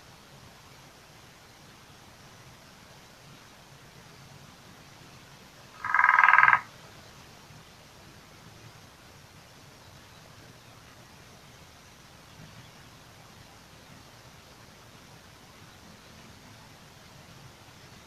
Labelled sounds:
Lesser Spotted Woodpecker (Dryobates minor)